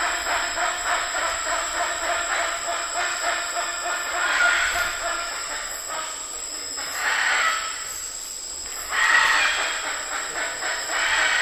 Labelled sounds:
Blyth's Hornbill (Rhyticeros plicatus)
- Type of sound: call